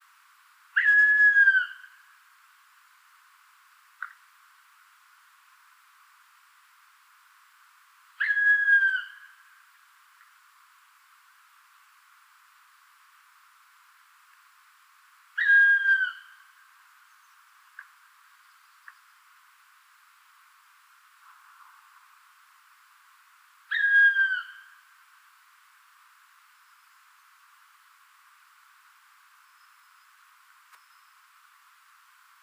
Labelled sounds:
Black Woodpecker (Dryocopus martius)
- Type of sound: call
- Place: Siebentischwald, Augsburg, Bavarian Swabia, Bavaria, Germany
- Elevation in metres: 500
- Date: 2015-01-08 08:00